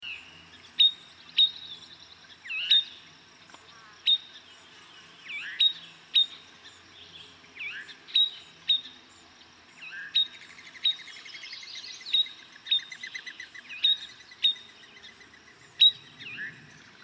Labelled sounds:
Spotted Sandpiper (Actitis macularius)
- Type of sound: call
- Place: Lancy Brook Wetlands Brookline / Mason, Hillsborough County, New Hampshire, United States
- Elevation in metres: 110
- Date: 2020-06-13 14:30